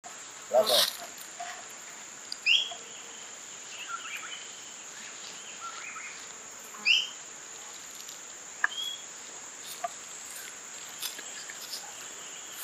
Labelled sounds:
Stripe-necked Tody-Tyrant (Hemitriccus striaticollis)
- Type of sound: call
- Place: Varjão, Goiás, Brazil
- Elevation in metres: 600
- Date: 2018-01-03 11:13